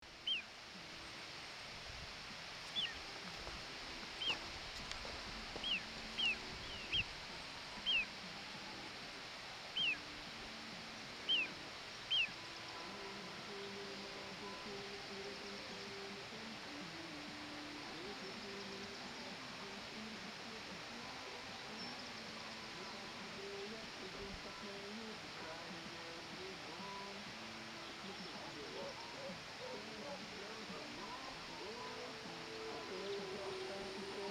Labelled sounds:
Little Ringed Plover (Charadrius dubius)
- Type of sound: call
- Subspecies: curonicus
- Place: Toky, Pidvolochys'kyi district, Ternopil's'ka oblast, Ukraine
- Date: 2016-07-10 18:54
- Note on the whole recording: Bird on a background of ground on the shore